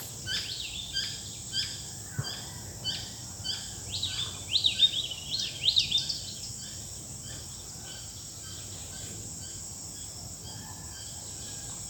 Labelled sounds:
Silver-crowned Friarbird (Philemon argenticeps)
- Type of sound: call
- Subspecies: argenticeps
- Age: adult
- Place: Knuckey Lagoon, Litchfield Municipality, Northern Territory, Australia
- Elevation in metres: 30
- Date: 2022-01-22 16:04